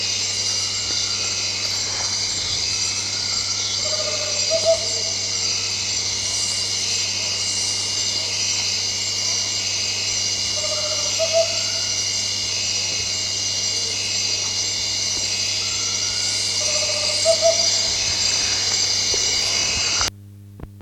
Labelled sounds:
Tropical Screech Owl (Megascops choliba)
- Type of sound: call
- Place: Yasuni Research Station, Ecuador
- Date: 2002-09-23 21:00
- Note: Perch height ? m. Distance to mike: 50 m. three calls by single bird. Habitat: Evergreen lowland forest, Terra firme forest, Ridge-top. Ref: EC02A80